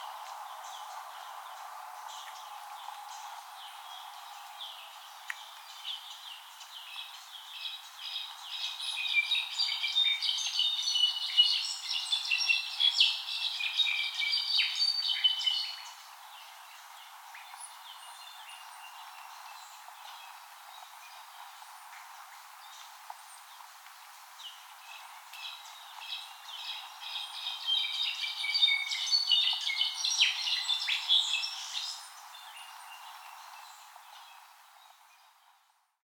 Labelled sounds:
Brown-backed Solitaire (Myadestes occidentalis)
- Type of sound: song